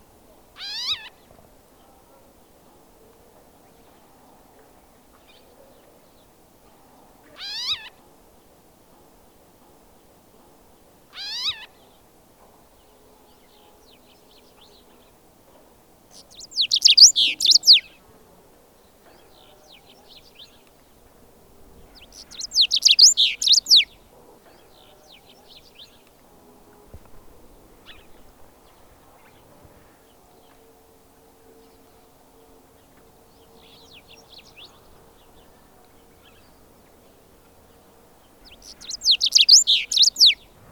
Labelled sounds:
House Bunting (Emberiza sahari)
- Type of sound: call, song
- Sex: male
- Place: Ait Majber, Province de Ouarzazate, Souss-Massa-Draâ, Morocco
- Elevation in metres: 1500
- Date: 2016-04-06 11:00
- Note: ME66. Edited record